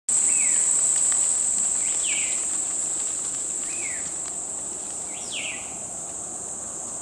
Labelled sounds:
Black-faced Monarch (Monarcha melanopsis)
- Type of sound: call
- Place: Julatten, Queensland, Australia
- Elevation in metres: 420
- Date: 2014-01-12 13:15
- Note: File just loudened. Heard in a large tree in a grassy area